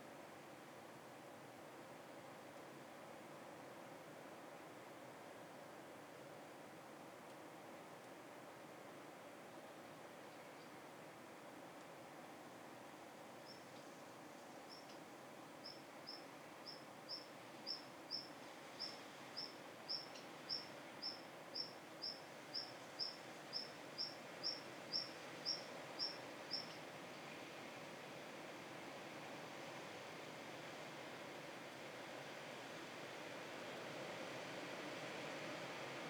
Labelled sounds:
Black Redstart (Phoenicurus ochruros)
- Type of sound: call